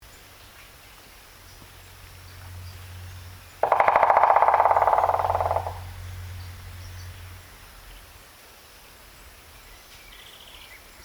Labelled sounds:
Lineated Woodpecker (Dryocopus lineatus)
- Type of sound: drumming
- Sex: male
- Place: Reserva Ecológica de Guapi Açu (REGUA), RJ, Brazil
- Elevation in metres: 30
- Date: 2017-09-16 11:00
- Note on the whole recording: about 40ft away in early successional Atlantic rain forest. same bird as XC388141